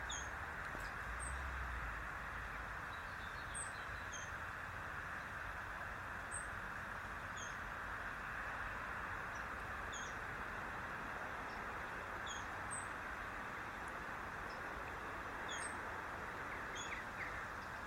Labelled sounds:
Eurasian Blackcap (Sylvia atricapilla)
- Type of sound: call
- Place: Genneper Parken, Eindhoven, Noord-Brabant, Netherlands
- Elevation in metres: 20
- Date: 2020-06-20 11:53